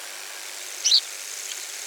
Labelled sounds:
Richard's Pipit (Anthus richardi)
- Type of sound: call, flight call, "duit" call
- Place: Slyudyansky District, Irkutskaya oblast', Russian Federation
- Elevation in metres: 460
- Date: 2019-06-19 06:00